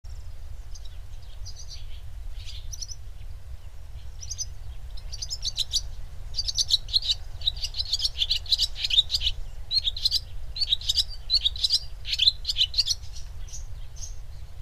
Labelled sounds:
Barn Swallow (Hirundo rustica)
- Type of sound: call, song
- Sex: male
- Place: doñana visitable, sevilla, andalucía, Spain
- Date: 2017-03-20
- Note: Grabado en una casa de marisma semiderrumbada